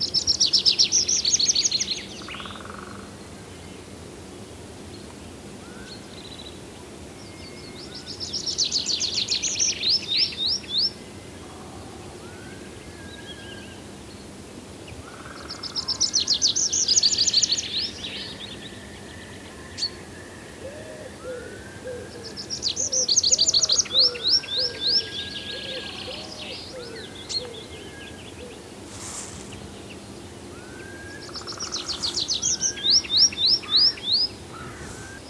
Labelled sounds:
Tree Pipit (Anthus trivialis)
- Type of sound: song